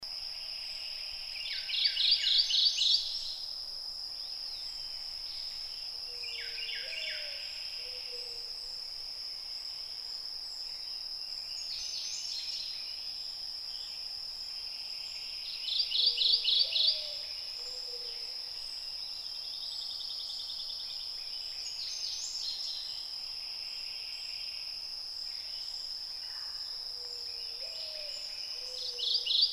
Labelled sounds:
Kentucky Warbler (Geothlypis formosa)
- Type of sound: song
- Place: Four Oaks, Johnston County, North Carolina, United States
- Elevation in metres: 30
- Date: 2021-06-05 07:39